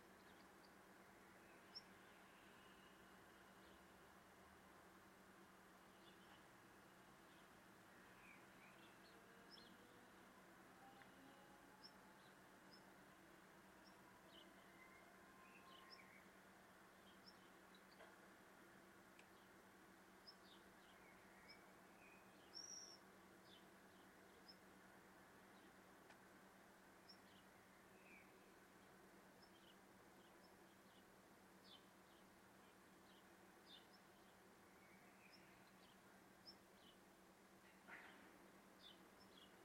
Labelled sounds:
Black Redstart (Phoenicurus ochruros)